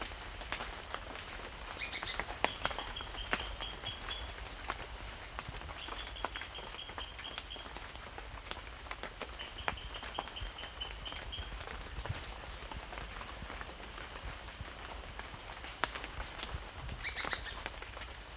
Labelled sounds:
White-throated Spadebill (Platyrinchus mystaceus)
- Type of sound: call
- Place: RNA Arrierito Antioqueño, Anorí, Antioquia, Colombia
- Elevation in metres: 1650
- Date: 2018-05-05 06:30